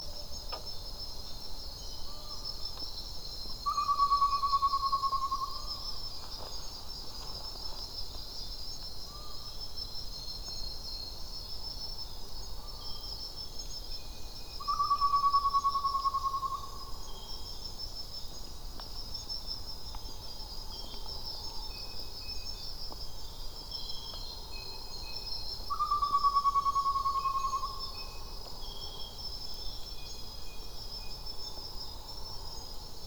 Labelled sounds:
Amazonian Pygmy Owl (Glaucidium hardyi)
- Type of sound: song
- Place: Iracema falls, Presidente Figueiredo, Amazonas, Brazil
- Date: 2006-07-17 05:30
- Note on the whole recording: ID certainty 100%. (Archiv. tape 391 side A track 4 seq. B)